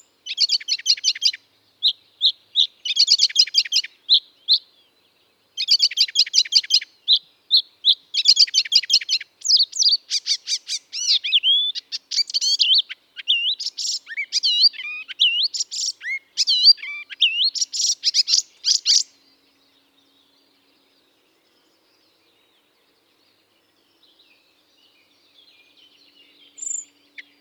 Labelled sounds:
Icterine Warbler (Hippolais icterina)
- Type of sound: song